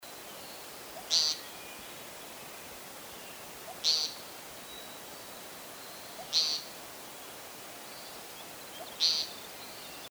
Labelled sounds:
American Woodcock (Scolopax minor)
- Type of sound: call, peet calls
- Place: Tahquamenon Cabins, Chippewa County, Michigan, United States
- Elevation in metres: 220
- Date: 2016-05-01 06:00